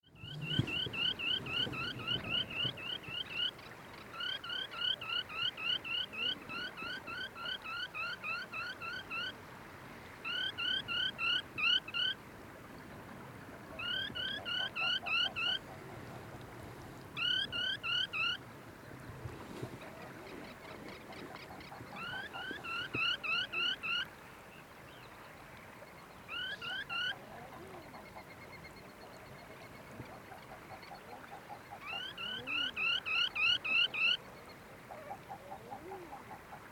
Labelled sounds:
Spoon-billed Sandpiper (Calidris pygmaea)
- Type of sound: alarm call, song
- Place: Beringovsky Coast, Anadyrsky District, Chukotskiy, Russian Federation
- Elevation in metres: 20
- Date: 2019-06-13 07:30
- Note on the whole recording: Male giving series of maybe warning or aggressive calls. Later singing with female close by. Most from standing bird but at the end flying and chasing the female. Long silent periods are cut out